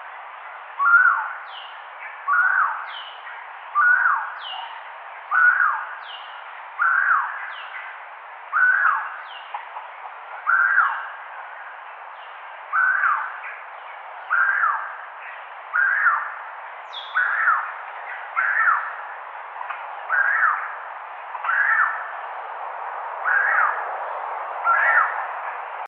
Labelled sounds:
Asian Koel (Eudynamys scolopaceus)
- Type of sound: call